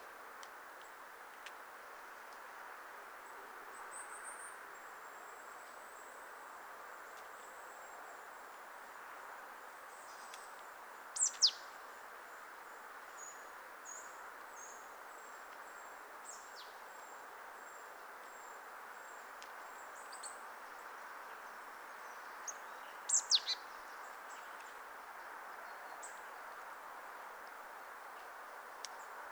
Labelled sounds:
Marsh Tit (Poecile palustris)
- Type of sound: call